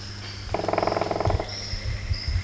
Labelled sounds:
Chestnut Woodpecker (Celeus elegans)
- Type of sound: song
- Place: Cocha Cashu Biological Station, Manu National Park, Peru
- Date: 2001-09-16
- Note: single loud crisp drum. Habitat: Evergreen lowland forest, Flood plain forest. Ref: CC8A180